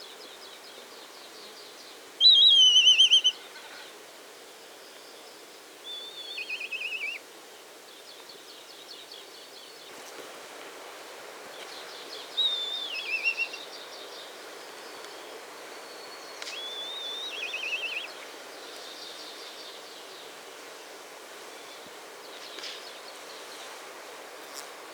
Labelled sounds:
Black Kite (Milvus migrans)
- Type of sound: begging call
- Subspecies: lineatus
- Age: juvenile
- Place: Kabansky District, Buryatiya Republits, Russian Federation
- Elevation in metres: 460
- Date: 2019-06-22 05:00